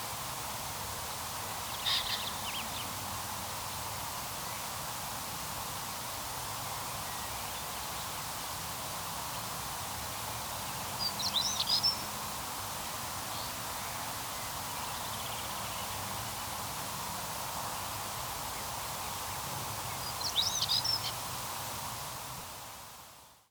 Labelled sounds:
European Stonechat (Saxicola rubicola)
- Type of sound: song